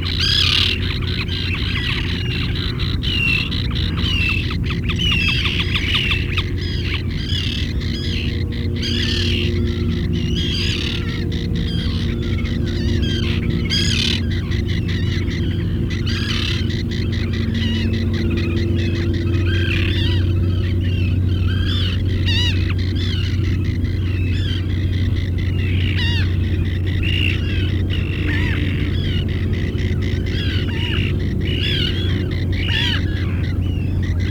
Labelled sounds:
Common Tern (Sterna hirundo)
- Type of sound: call